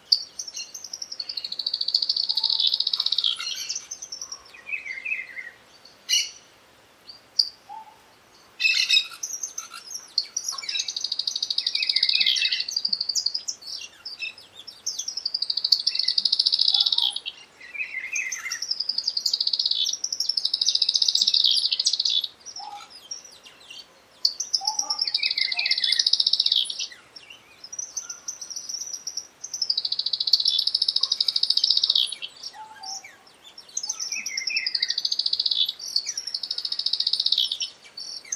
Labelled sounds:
Fork-tailed Flycatcher (Tyrannus savana)
- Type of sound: song